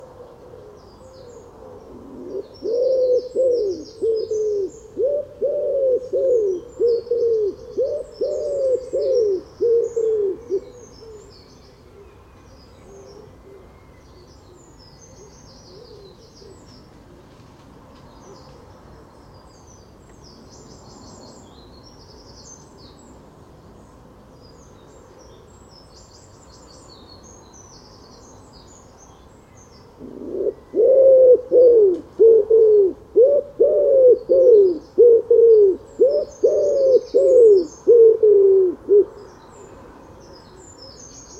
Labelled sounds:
Common Wood Pigeon (Columba palumbus)
- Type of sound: song
- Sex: male
- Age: adult
- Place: The Quarry (near Dursley), Gloucestershire, England, United Kingdom
- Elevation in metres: 90
- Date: 2020-08-07 06:30